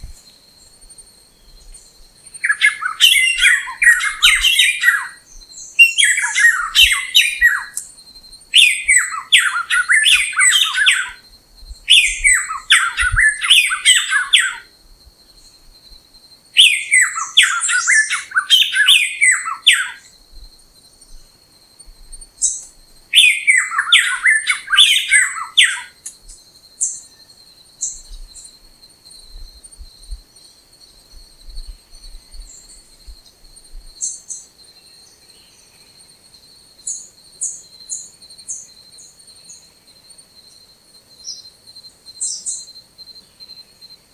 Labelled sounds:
Rosy Thrush-tanager (Rhodinocichla rosea)
- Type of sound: duet
- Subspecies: eximia
- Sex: female, male
- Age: adult
- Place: Provincia de Puntarenas, Costa Rica
- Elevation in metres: 750
- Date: 2022-01-16 06:00